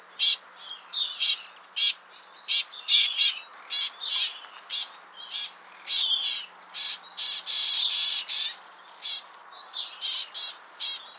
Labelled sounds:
Eurasian Reed Warbler (Acrocephalus scirpaceus)
- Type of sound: begging call
- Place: Alt Empordà (near Castelló d'Empúries), Girona, Catalunya, Spain
- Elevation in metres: 0
- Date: 2019-08-15 07:24